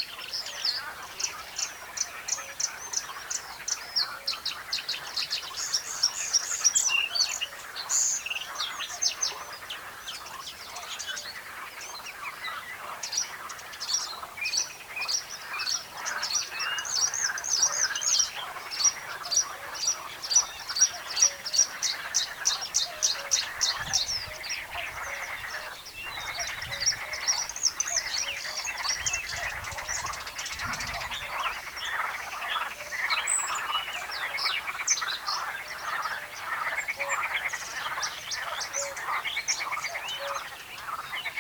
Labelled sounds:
Bluethroat (Luscinia svecica)
- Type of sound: song